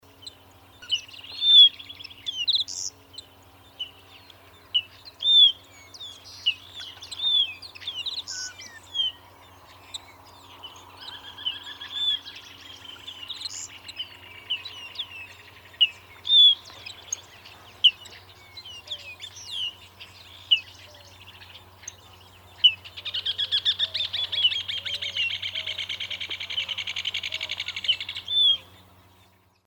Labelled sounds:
Greyish Baywing (Agelaioides badius)
- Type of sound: call
- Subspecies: badius
- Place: Barra do Quaraí, Brazil
- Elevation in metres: 50
- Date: 2004-08-28 09:23
- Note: Fazenda Santo ångelo. Espinilho parkland. Sounds of a flock